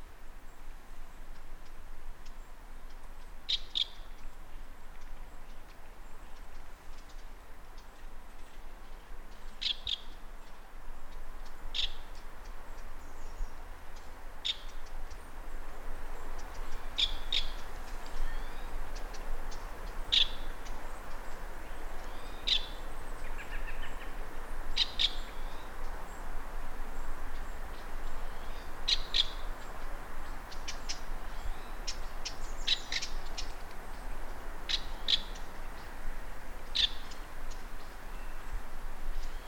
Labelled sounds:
Virginia Rail (Rallus limicola)
- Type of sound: call